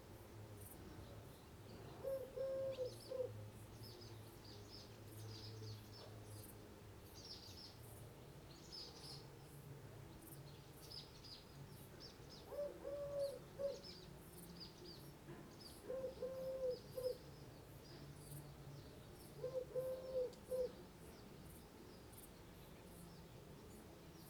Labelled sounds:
Eurasian Collared Dove (Streptopelia decaocto)
- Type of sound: song